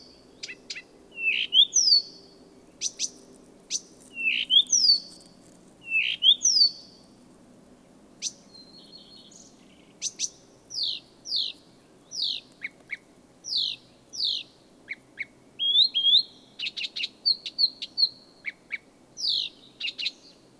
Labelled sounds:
Blyth's Reed Warbler (Acrocephalus dumetorum)